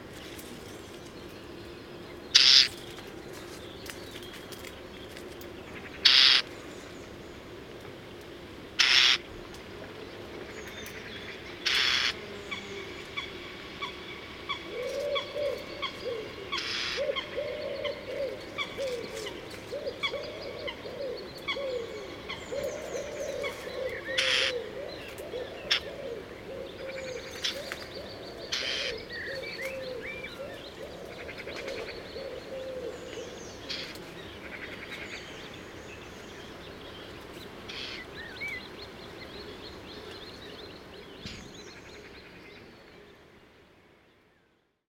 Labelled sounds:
Marsh Warbler (Acrocephalus palustris)
- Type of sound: call